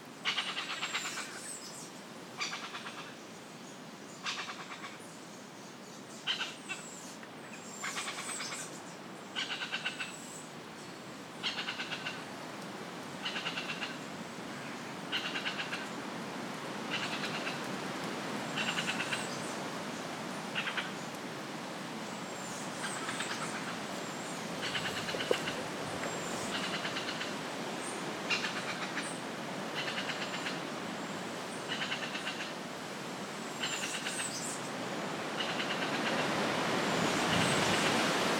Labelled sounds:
Red-necked Amazon (Amazona arausiaca)
- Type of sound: begging call